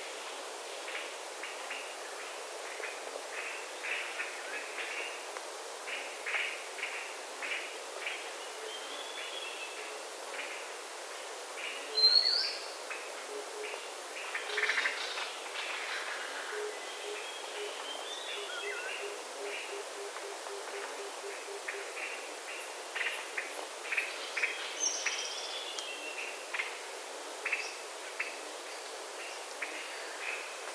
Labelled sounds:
Placid Greenbul (Phyllastrephus placidus)
- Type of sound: call